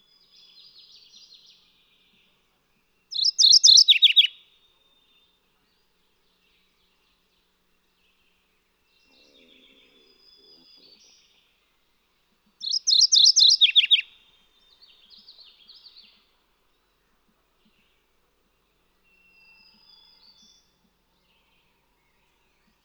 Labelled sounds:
Mourning Warbler (Geothlypis philadelphia)
- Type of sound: song